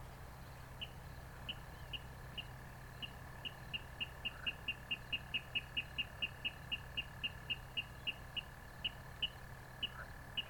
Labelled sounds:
Water Rail (Rallus aquaticus)
- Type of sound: song